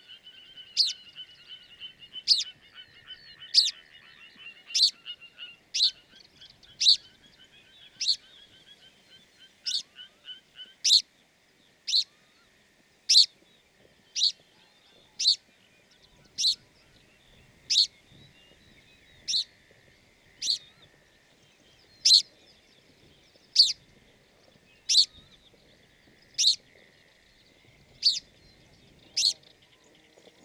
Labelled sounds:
Richard's Pipit (Anthus richardi)
- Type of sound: alarm call